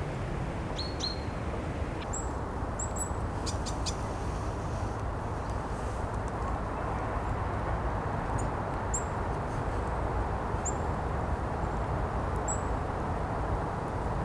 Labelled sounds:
Willow Tit (Poecile montanus)
- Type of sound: call